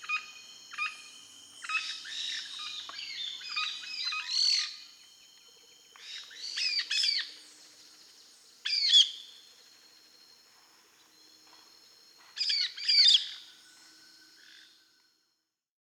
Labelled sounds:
Black-headed Parrot (Pionites melanocephalus)